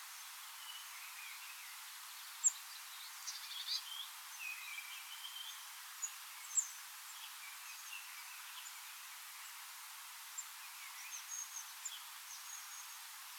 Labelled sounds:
Eurasian Blue Tit (Cyanistes caeruleus)